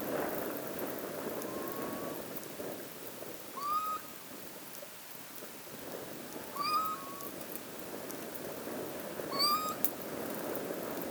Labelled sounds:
Little Owl (Athene noctua)